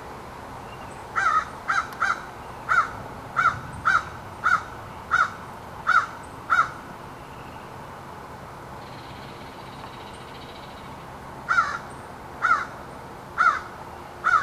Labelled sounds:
American Crow (Corvus brachyrhynchos)
- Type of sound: call